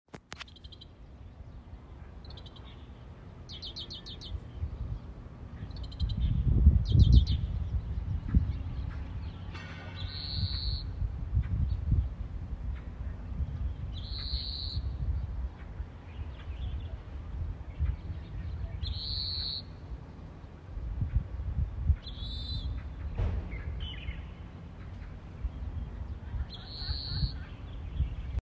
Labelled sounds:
Grey-capped Greenfinch (Chloris sinica)
- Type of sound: call, song
- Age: adult
- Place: University of Chinese Academy of Science, Yanqi Lake Campus, Beijing, China
- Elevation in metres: 90
- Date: 2022-05-02 16:30